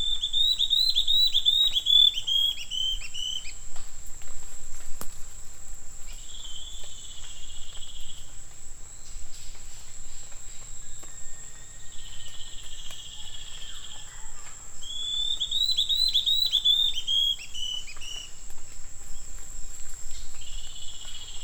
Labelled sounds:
Spotted Antbird (Hylophylax naevioides)
- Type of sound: song